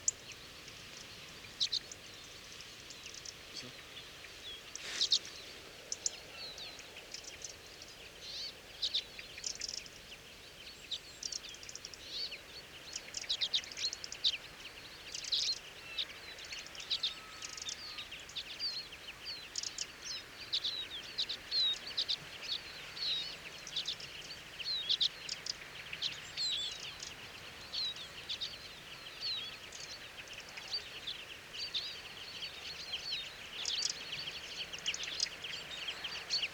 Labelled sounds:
Lesser Redpoll (Acanthis cabaret)
- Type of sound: flight call
- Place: Héliport CROSS Gris Nez (near Audinghen), Pas-de-Calais, Hauts-de-France, France
- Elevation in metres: 50
- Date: 2022-10-31 09:00